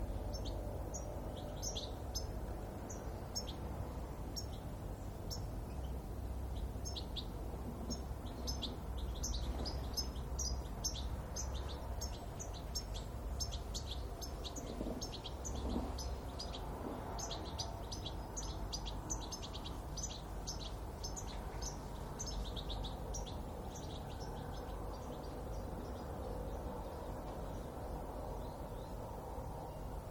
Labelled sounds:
European Goldfinch (Carduelis carduelis)
- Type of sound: call, song
- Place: Region Hannover (near Uetze), Niedersachsen, Germany
- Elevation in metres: 60
- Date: 2021-09-15 07:35
- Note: Tascam DR-05X –DayMiG recording - not modified. Birds eating seeds of Sunflowers